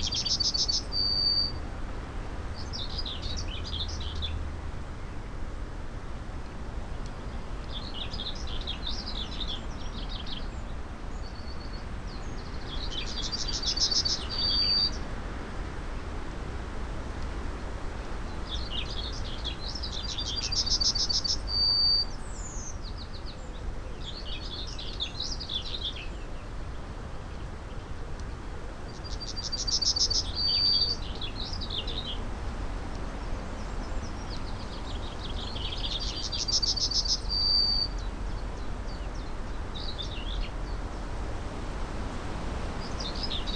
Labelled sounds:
Common Chiffchaff (Phylloscopus collybita)